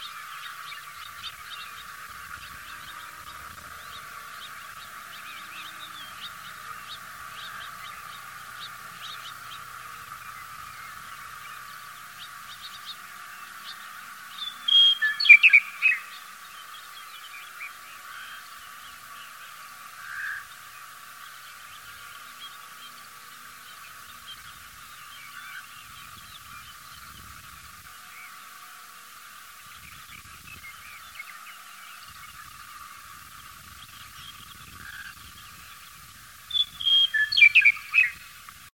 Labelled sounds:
Western Meadowlark (Sturnella neglecta)
- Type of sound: song